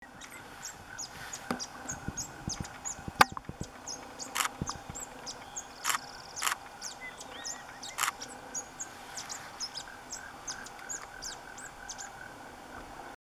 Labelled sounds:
Plushcap (Catamblyrhynchus diadema)
- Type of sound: song
- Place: PNN Chingaza, San Fransisco, La Calera, Cundinamarca, Colombia
- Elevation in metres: 2700
- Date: 2014-09-16 06:30